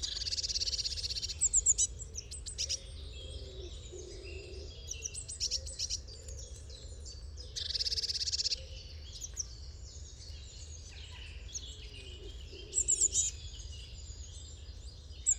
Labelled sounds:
Eurasian Blue Tit (Cyanistes caeruleus)
- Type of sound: call